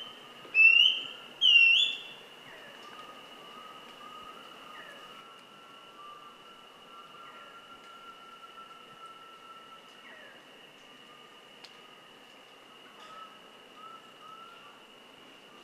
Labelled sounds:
Brown-winged Schiffornis (Schiffornis turdina)
- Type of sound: song